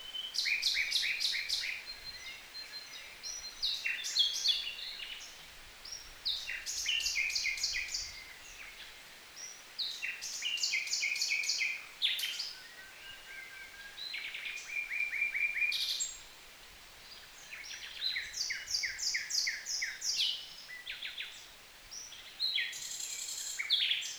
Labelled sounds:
Common Nightingale (Luscinia megarhynchos)
- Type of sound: song